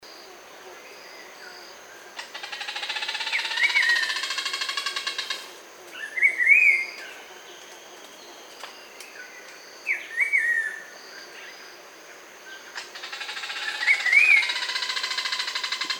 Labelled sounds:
Peruvian Recurvebill (Syndactyla ucayalae)
- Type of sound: song
- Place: Serra dos Carajás. Grota Funda road, Brazil
- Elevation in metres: 240
- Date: 2005-10-28 08:55
- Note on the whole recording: terra firme forest - same bird as in XC96046